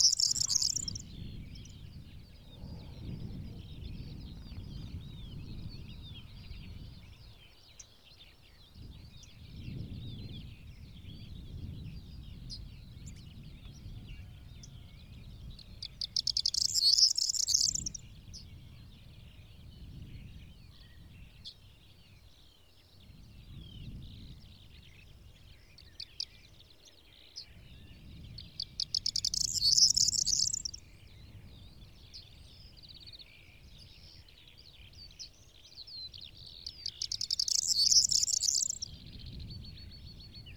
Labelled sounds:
Corn Bunting (Emberiza calandra)
- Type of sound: song